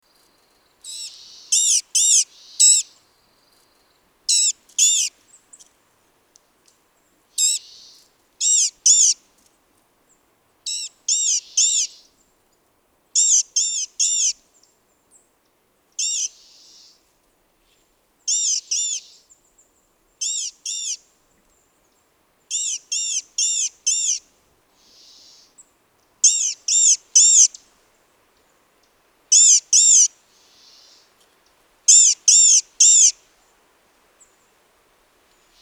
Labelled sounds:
Blue-grey Gnatcatcher (Polioptila caerulea)
- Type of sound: call
- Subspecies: caesiogaster
- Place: Lucayan Estates, West Grand Bahama, Bahamas
- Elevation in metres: 10
- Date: 2016-05-16 14:50
- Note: calls from a male bird moving at mid-height in tall pine trees in open forest